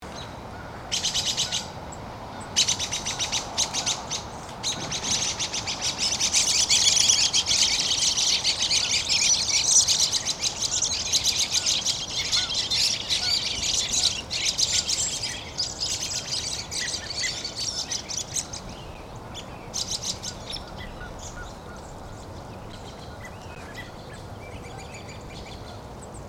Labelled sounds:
American Robin (Turdus migratorius)
- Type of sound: call
- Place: Powderhorn Park, Minneapolis, Hennepin, Minnesota, United States
- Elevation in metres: 260
- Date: 2014-04-16 12:49
- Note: Calls from a group of 5 birds chasing eachother in tight formation. Part of a larger group (~30 birds) eating overwintered fruit from non-native Amur Cork Tree Phellodendron amurense. Overcast, unseasonably cold and a bit windy, recorded just before snow started falling. Recorded with internal microphone of Sony PCM-M10. Filtered Low frequencies for traffic and wind